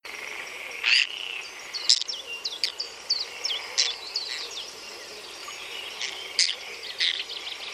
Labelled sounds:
Whiskered Tern (Chlidonias hybrida)
- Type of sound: flight call
- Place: Arrondissement de Lannion (near Plougras), Côtes-d'Armor, Brittany, France
- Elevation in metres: 200
- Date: 2021-06-24 14:00